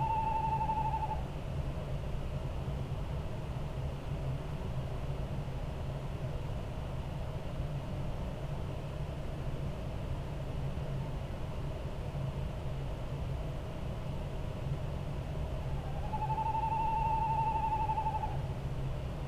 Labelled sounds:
Tawny Owl (Strix aluco)
- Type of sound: call